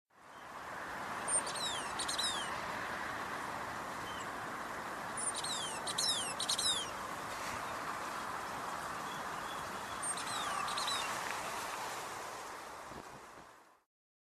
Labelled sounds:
Eurasian Siskin (Spinus spinus)
- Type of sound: aberrant, call
- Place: Genneper Parken, Eindhoven, Noord-Brabant, Netherlands
- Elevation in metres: 20
- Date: 2020-03-13 10:32
- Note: I have already placed this sound in the field of mystery sounds. One participant hypothesized that he was a Parus major. Can be. But I believe it is a spinus, even contrary opinion. Thank you